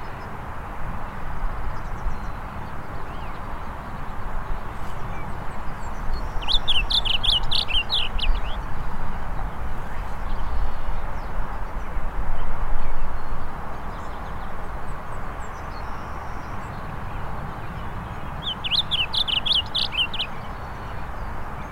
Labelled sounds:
Blue Grosbeak (Passerina caerulea)
- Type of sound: song